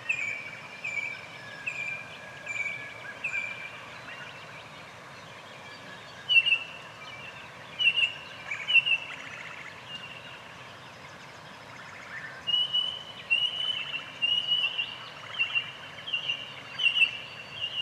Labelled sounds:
Noisy Miner (Manorina melanocephala)
- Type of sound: dawn song